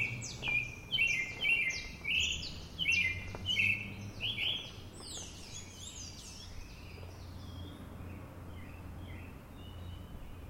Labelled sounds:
Black-billed Thrush (Turdus ignobilis)
- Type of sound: dawn song